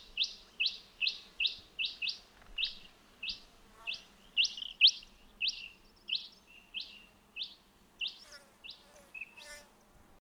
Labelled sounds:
Mulga Parrot (Psephotellus varius)
- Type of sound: call